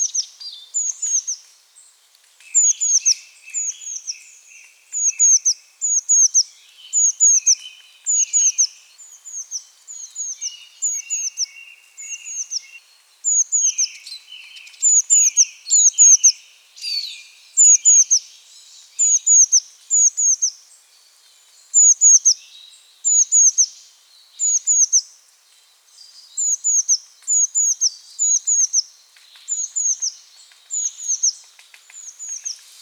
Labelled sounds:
Eurasian Blue Tit (Cyanistes caeruleus)